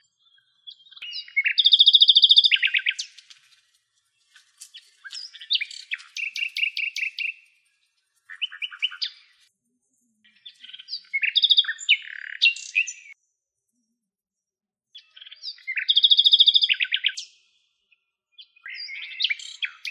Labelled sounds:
Common Nightingale (Luscinia megarhynchos)
- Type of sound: song